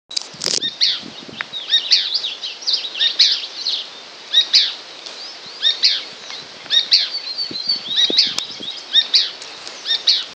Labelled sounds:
Pale-breasted Spinetail (Synallaxis albescens)
- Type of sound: song
- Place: Playa del Rey wetlands, Puntarenas, Costa Rica
- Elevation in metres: 10
- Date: 2015-07-27 13:30
- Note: No modification to the recording, exactly what I got at the field